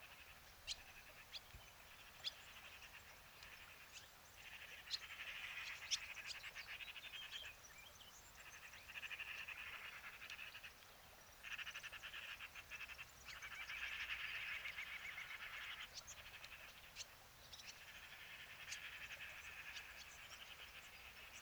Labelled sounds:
Barn Swallow (Hirundo rustica)
- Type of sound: flight call